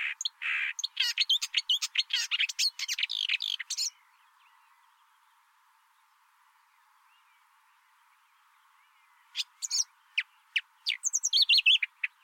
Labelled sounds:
Marsh Warbler (Acrocephalus palustris)
- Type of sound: song